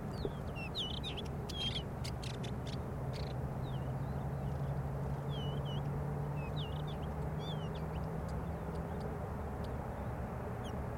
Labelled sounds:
Desert Wheatear (Oenanthe deserti)